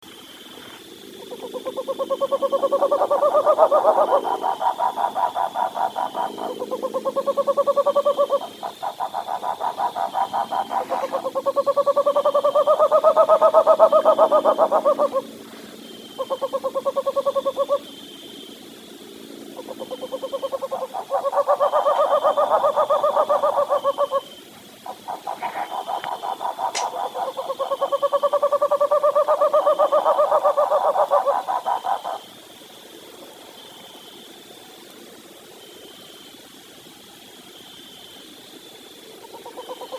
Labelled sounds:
Long-tufted Screech Owl (Megascops sanctaecatarinae)
- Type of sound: song
- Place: Balsa Nova, Balsa Nova, Paraná, Brazil
- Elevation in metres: 1100
- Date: 2011-06-19 18:30